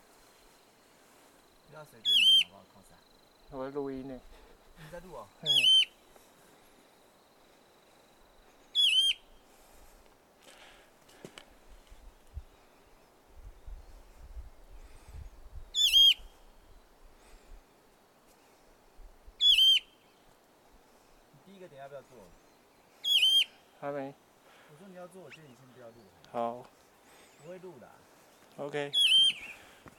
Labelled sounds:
White-whiskered Laughingthrush (Trochalopteron morrisonianum)
- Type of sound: call
- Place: Taiwan, Chiayi County, Taiwan Province
- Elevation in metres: 2700
- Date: 2011-05-19 07:34